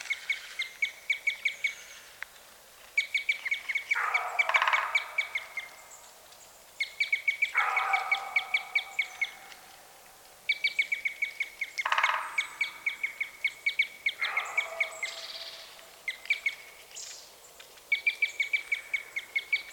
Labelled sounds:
Red Crossbill (Loxia curvirostra)
- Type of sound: call
- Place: Hersen, Uppland, Sweden
- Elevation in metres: 40
- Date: 2020-01-23 08:10
- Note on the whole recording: Which Loxia?